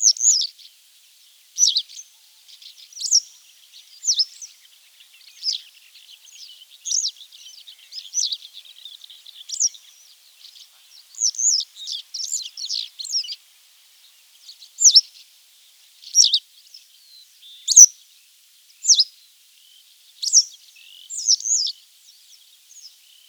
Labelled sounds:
Western Yellow Wagtail (Motacilla flava)
- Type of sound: Call